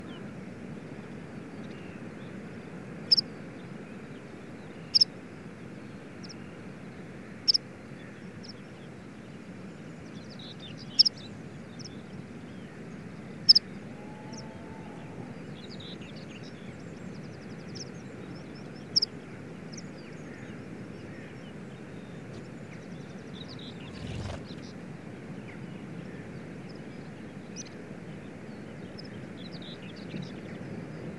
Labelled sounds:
Meadow Pipit (Anthus pratensis)
- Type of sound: alarm call
- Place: Derrynafinnia, County Cork, Ireland
- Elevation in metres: 0
- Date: 2022-05-13 08:00